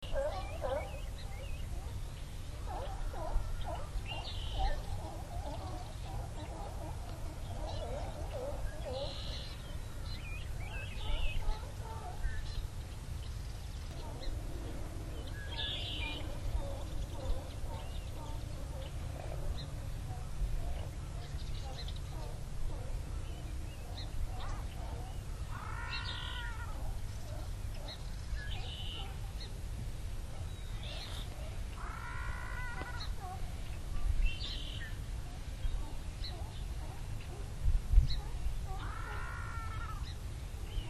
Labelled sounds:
Common Murre (Uria aalge)
- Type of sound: call
- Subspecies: californica
- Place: Rocky Point Bird Observatory, Vancouver Island, BC, Canada
- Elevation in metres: 0
- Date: 2010-10-01 06:50
- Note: Several juvenile begging whistles and adult calls